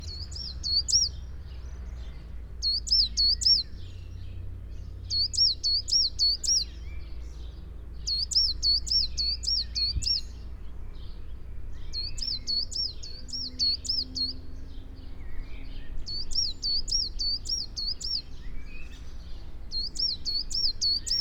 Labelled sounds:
Coal Tit (Periparus ater)
- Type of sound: song
- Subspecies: britannicus
- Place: Ryedale District (near Helperthorpe), North Yorkshire, England, United Kingdom
- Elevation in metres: 80
- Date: 2020-04-09 07:13